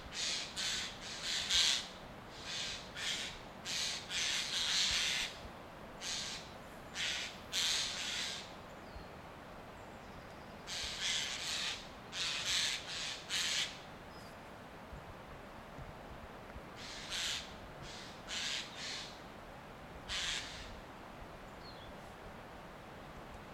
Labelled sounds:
Eurasian Jay (Garrulus glandarius)
- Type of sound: alarm call